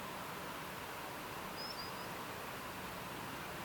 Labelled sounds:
Common Sandpiper (Actitis hypoleucos)
- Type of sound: call, flight call, nocturnal flight call
- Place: Stockholm, Stockholm Municipality, Stockholms län, Sweden
- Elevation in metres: 30
- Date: 2021-05-22 00:32
- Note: Nocmig recording in central Stockholm. Partly cloudy, some showers. Wind SW 2-3 m/s. 5-9 C